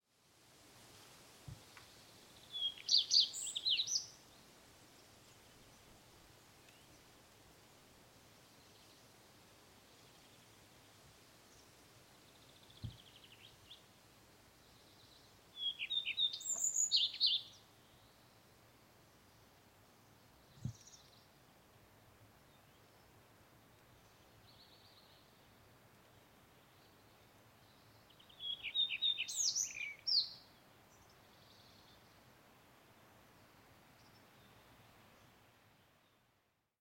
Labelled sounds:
Common Redstart (Phoenicurus phoenicurus)
- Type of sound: song
- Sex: male
- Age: adult
- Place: Longomel (near Ponte de Sor), Ponte de Sor, Portalegre District, Portugal
- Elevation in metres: 170
- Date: 2021-05-22 13:00